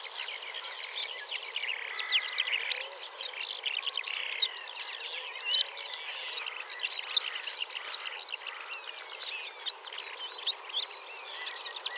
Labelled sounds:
Meadow Pipit (Anthus pratensis)
- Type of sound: call, flight call, song
- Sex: female, male
- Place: Davron, Yvelines, Île-de-France, France
- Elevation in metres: 110
- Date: 2019-03-31 07:30